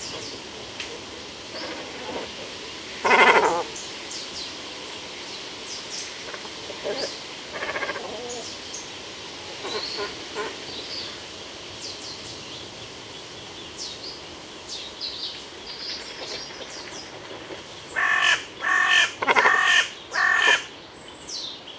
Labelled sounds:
Great Cormorant (Phalacrocorax carbo)
- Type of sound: call